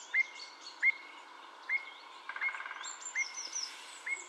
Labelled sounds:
Pied Avocet (Recurvirostra avosetta)
- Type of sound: flight call
- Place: Forêt Domaniale de Rambouillet (near Les Bréviaires), Yvelines, Île-de-France, France
- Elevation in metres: 170
- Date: 2021-04-08 08:00